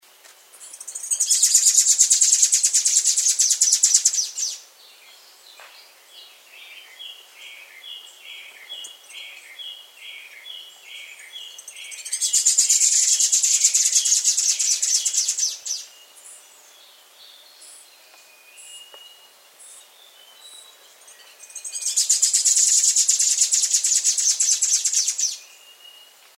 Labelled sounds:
Black-eared Hemispingus (Sphenopsis melanotis)
- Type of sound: song
- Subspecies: melanotis
- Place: Cabañas San Isidro, Cosanga, Napo, Ecuador
- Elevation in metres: 2100
- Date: 2001-11-12 06:30
- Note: Song from a pair